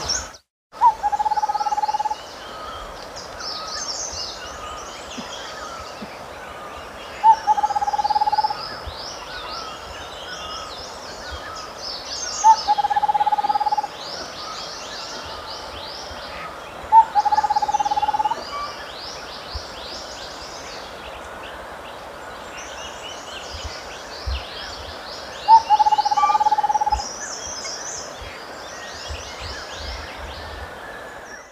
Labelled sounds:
White-browed Scimitar Babbler (Pomatorhinus schisticeps)
- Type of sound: song